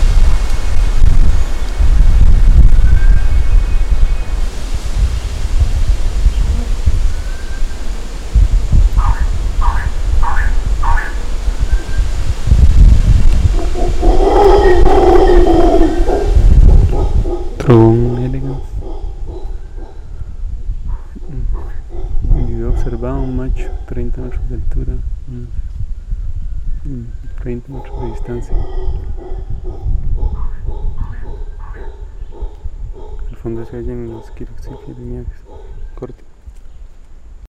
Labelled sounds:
Elegant Trogon (Trogon elegans)